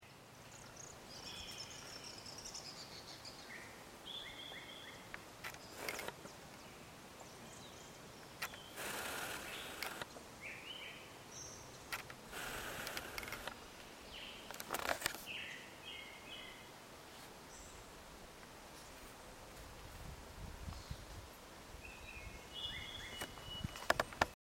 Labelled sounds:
White-throated Swift (Aeronautes saxatalis)
- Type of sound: flight call
- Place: Reserva Biol. Cerro Uyuca, Francisco Morazán, Honduras
- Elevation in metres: 1800
- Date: 2013-04-14 11:00